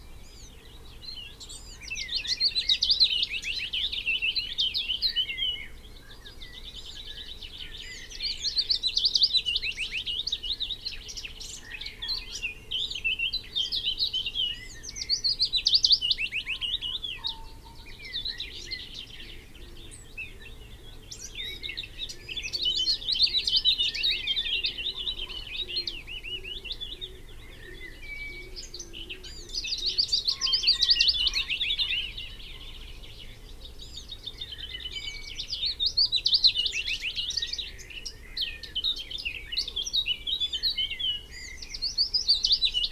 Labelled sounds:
Willow Warbler (Phylloscopus trochilus)
- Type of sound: call, song
- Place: Ryedale District (near West Lutton), North Yorkshire, England, United Kingdom
- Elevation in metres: 100
- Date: 2018-05-14 04:52
- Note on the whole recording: Willow warbler song ... call ... soundscape ... not filtered ... open lavalier mics clipped to branch ... background noise